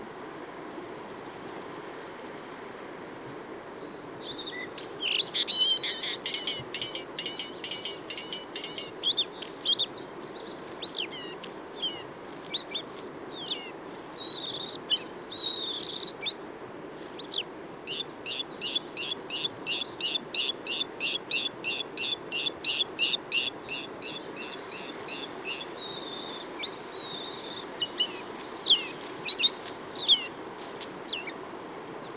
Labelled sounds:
Bluethroat (Luscinia svecica)
- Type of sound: song
- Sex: male
- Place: Between Nordsätern and Storådörren, Berg, Jämtland County, Sweden
- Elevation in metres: 800
- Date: 2012-06-08 15:00